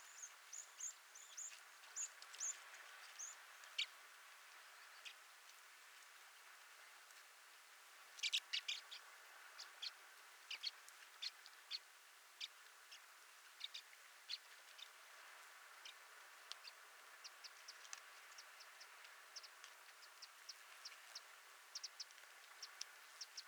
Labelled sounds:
European Rock Pipit (Anthus petrosus)